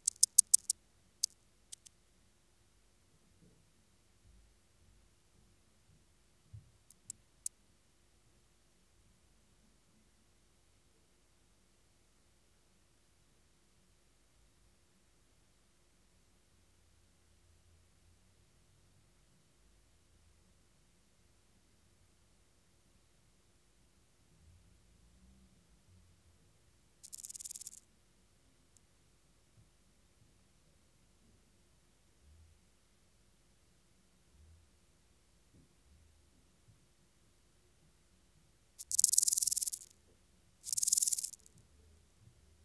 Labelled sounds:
Common Green Grasshopper (Omocestus viridulus)